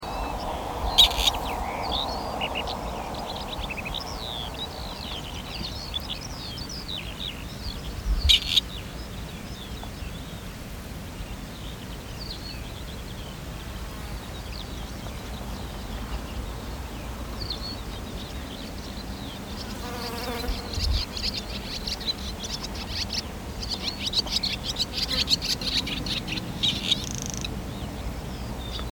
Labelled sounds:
Grey Partridge (Perdix perdix)
- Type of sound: alarm call
- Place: Askania-Nova, Ukraine
- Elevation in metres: 30
- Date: 2021-06-25 07:30